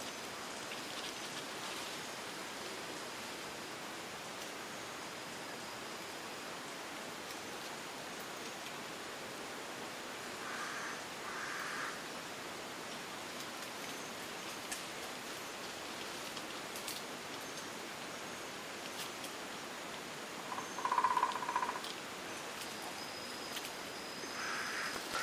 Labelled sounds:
Golden-green Woodpecker (Piculus chrysochloros)